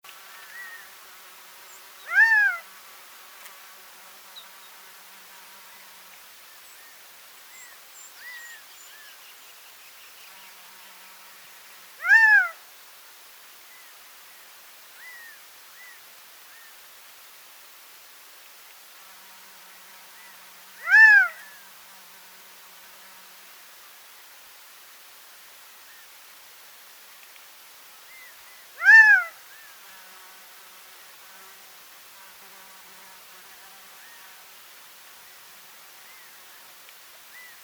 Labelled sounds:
Gambel's Quail (Callipepla gambelii)
- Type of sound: song
- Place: Warm Springs Natural Area, Clark County, Nevada, United States
- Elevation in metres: 550
- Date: 2019-04-27 07:30